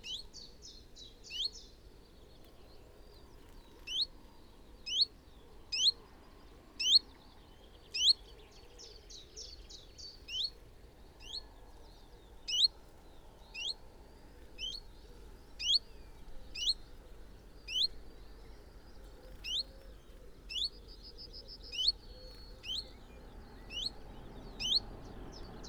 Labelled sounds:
Common Chiffchaff (Phylloscopus collybita)